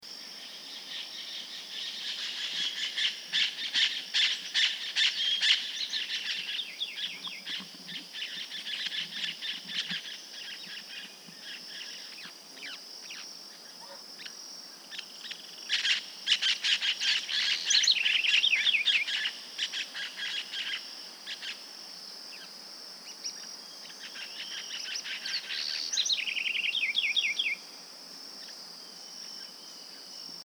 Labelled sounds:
Scaly-headed Parrot (Pionus maximiliani)
- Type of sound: flight call
- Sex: female, male
- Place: Reserva Ecológica dos Petroleiros, Tinguá, Nova Iguaçu, RJ, Brazil
- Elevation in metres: 110
- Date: 2018-05-01 07:30
- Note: A small flock ( 7 or 8 ind.) in flight